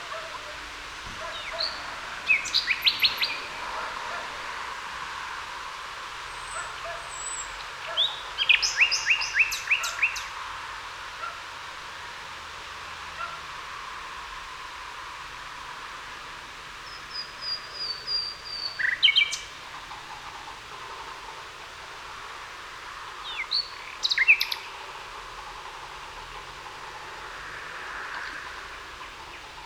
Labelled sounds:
Common Nightingale (Luscinia megarhynchos)
- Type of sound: song